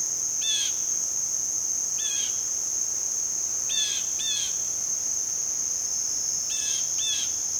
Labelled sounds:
Blue Jay (Cyanocitta cristata)
- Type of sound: call
- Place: Marshall Township (near Wexford), Allegheny County, Pennsylvania, United States
- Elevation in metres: 320
- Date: 2011-08-09 08:30
- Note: No modification. State Game Land No. 203